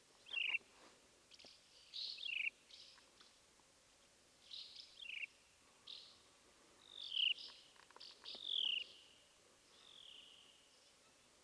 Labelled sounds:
Desert Lark (Ammomanes deserti)
- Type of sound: song
- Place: Province de Boulemane, Fès-Meknès, Morocco
- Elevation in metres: 1200
- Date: 2019-05-12 06:30